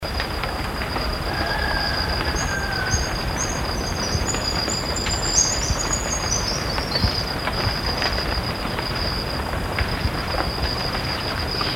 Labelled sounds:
Rufous Fantail (Rhipidura rufifrons)
- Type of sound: call, song
- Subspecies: russata
- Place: Tawaitara 3 km E Kirakira, Makira, Solomon Islands
- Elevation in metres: 20
- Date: 2006-11-23 05:45
- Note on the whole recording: Tape ref. A 91-105, 107-110, 117-124